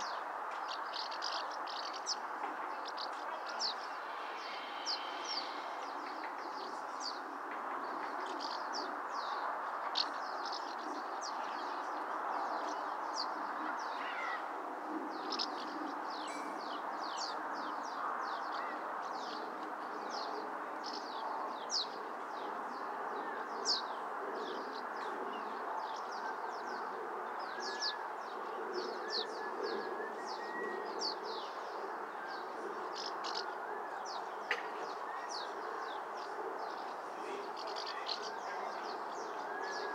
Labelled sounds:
Common House Martin (Delichon urbicum)
- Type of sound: flight call